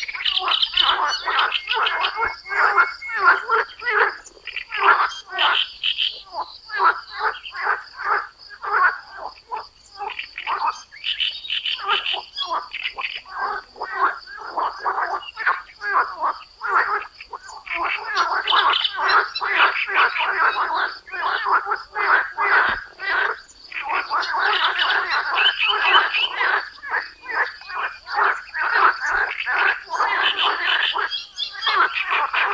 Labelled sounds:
Great Reed Warbler (Acrocephalus arundinaceus)
- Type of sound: song